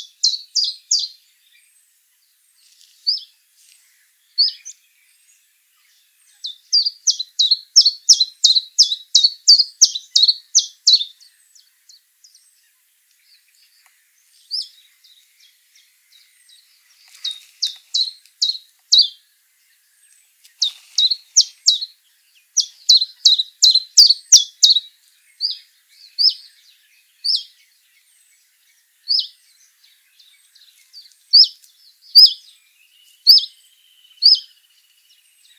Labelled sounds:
Common Chiffchaff (Phylloscopus collybita)
- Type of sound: tseeo call and song